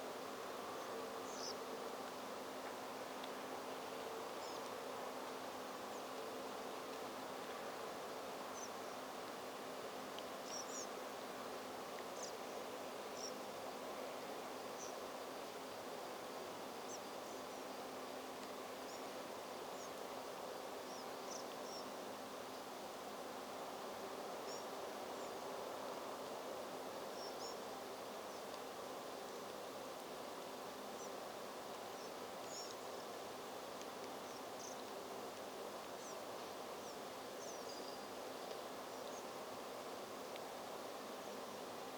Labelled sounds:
European Pied Flycatcher (Ficedula hypoleuca)
- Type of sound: nocturnal flight call